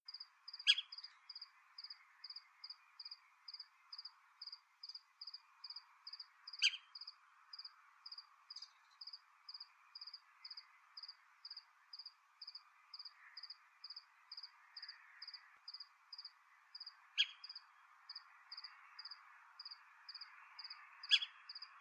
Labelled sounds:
Little Owl (Athene noctua)
- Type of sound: call
- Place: Kupina, Općina Oprisavci, Brodsko-posavska županija, Croatia
- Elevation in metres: 80
- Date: 2021-08-19 22:30